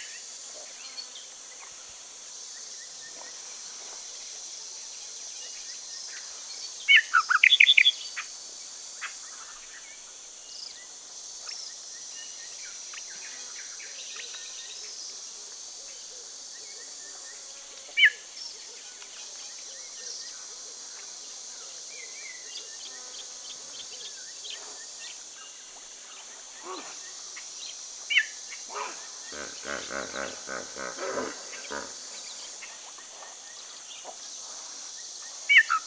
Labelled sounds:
Lesser Swamp Warbler (Acrocephalus gracilirostris)
- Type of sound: call, song
- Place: Liwonde NP opposite Mvuu camp, Balaka, Southern Region, Malawi
- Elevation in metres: 480
- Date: 2015-12-07 09:43
- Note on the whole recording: Same bird as XC365346. This appeared to be a large Acrocephalus warbler, singing from inside a very dense palm-like plant at the edge of the river. I glimpsed it a few times, but never saw it well. It had a very long bill, red gape when singing and seemed to have a fairly prominent pale supercilium. At the time I thought it could have been Basra Reed Warbler, but it does not fit that species (based on sounds on XC). But it also does not seem to fit other larger Acrocephalus songs on the site